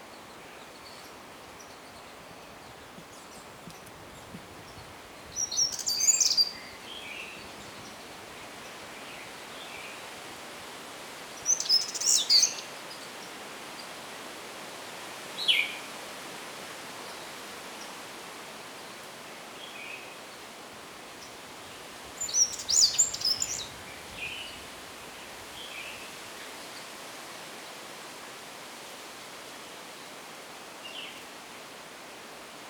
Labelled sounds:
Reunion Stonechat (Saxicola tectes)
- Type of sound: song